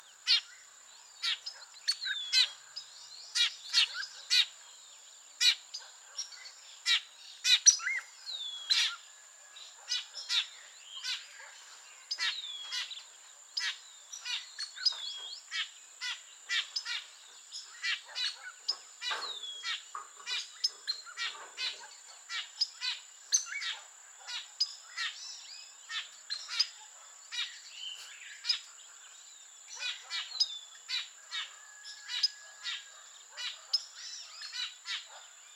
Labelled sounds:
Black-vented Oriole (Icterus wagleri)
- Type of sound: song
- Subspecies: wagleri
- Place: Oaxaca, San Augustin Etla, terreno de Golf, Mexico
- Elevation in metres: 1700
- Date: 2021-08-23 08:00